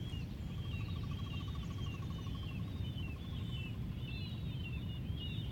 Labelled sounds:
Marbled Murrelet (Brachyramphus marmoratus)
- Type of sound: song
- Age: adult
- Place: Redwood National and State Parks (near Orick), Humboldt County, California, United States
- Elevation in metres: 50
- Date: 2020-07-18 05:00
- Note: Recording was not modified